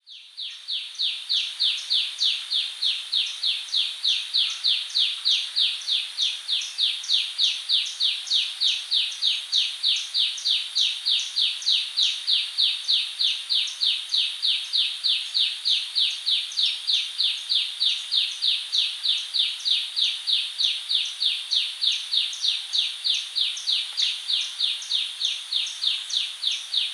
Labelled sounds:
Little Spiderhunter (Arachnothera longirostra)
- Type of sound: song
- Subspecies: prillwitzi
- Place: Girimulyo, Kabupaten Kulon Progo, Daerah Istimewa Yogyakarta, Indonesia
- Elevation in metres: 500
- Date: 2021-07-05 12:00
- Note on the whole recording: Zoom H5+SGH-6 Capsule. Amplified to -3dB, high pass filter at 1500 hz. Weather clear with slight cloud